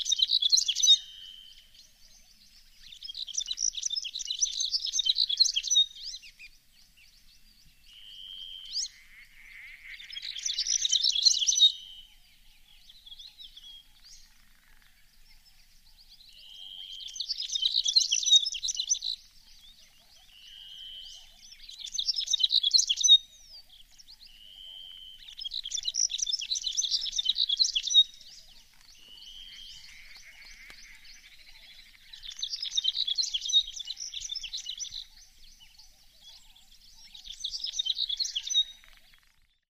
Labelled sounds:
Brown-rumped Bunting (Emberiza affinis)
- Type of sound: song